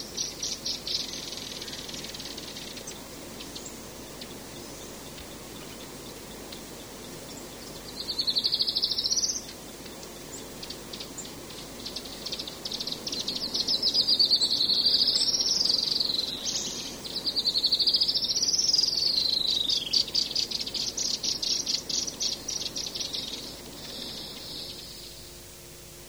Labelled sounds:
Pale-legged Warbler (Myiothlypis signata)
- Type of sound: call